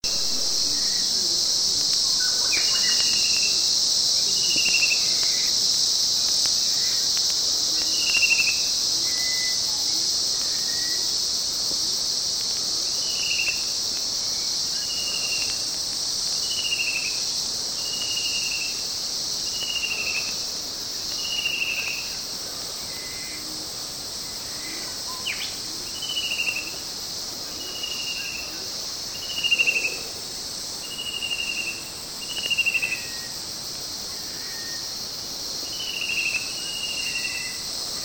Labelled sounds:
Chestnut-breasted Cuckoo (Cacomantis castaneiventris)
- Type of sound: call, song
- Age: adult
- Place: Iron Range NP Ranger Station, Lockhart, Cook Shire, Queensland, Australia
- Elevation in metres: 30
- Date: 2021-01-08 10:00
- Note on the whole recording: Two birds calling by the Ranger Station, the trilling call and also the musical song-type sequence, the latter rather raspy here